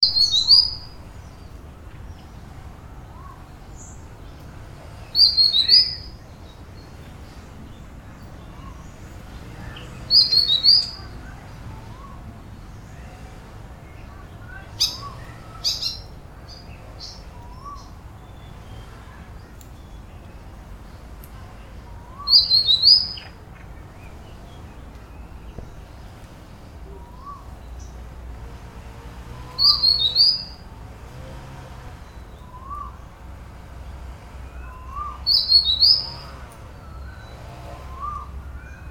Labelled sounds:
Grey-headed Canary-flycatcher (Culicicapa ceylonensis)
- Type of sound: song
- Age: adult
- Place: Suan Luang (near Bangkok), Suan Luang, Krung Thep Maha Nakhon, Thailand
- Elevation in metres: 0
- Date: 2023-11-11 08:30